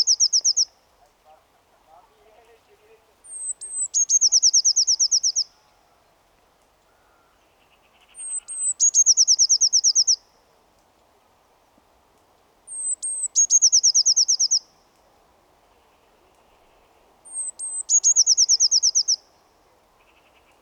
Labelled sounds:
Eurasian Blue Tit (Cyanistes caeruleus)
- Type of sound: song